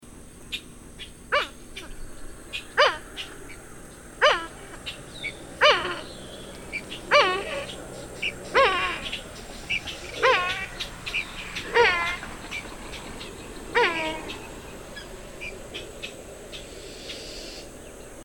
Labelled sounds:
Grey-headed Swamphen (Porphyrio poliocephalus)
- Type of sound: call
- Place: Chapel Trail Nature Preserve, Pembroke Pines, Broward Co., Florida, United States
- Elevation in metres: 8
- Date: 2012-05-19 11:00
- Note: response to playback from one of a pair of adults in dense wetland growth. These birds are part of an established population in southern Florida